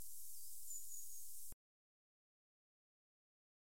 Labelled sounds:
Coal Tit (Periparus ater)
- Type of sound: flight call
- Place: Étivey, Yonne, Bourgogne-Franche-Comté, France
- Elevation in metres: 280
- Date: 2017-12-12 12:00